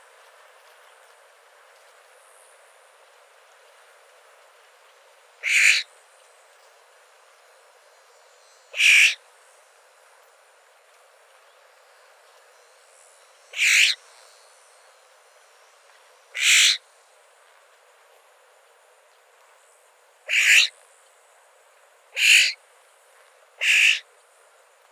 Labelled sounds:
Florida Scrub Jay (Aphelocoma coerulescens)
- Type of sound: call